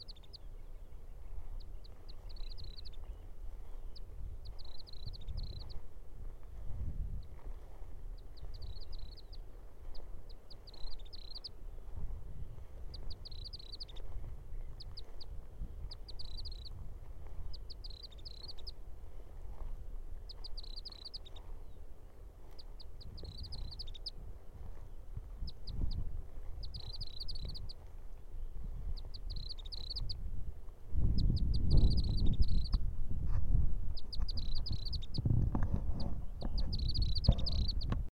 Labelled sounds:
Buff-winged Cinclodes (Cinclodes fuscus)
- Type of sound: song